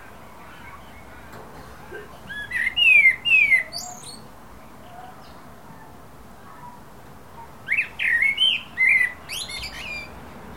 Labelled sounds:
Common Blackbird (Turdus merula)
- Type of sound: song